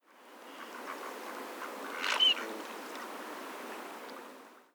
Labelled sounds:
Mallard (Anas platyrhynchos)
- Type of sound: song
- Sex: male
- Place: Tychy, Tychy, śląskie, Poland
- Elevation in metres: 260
- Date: 2020-01-21 09:55
- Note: City park, high pass filter 250 Hz 48 dB, ZOOM H1n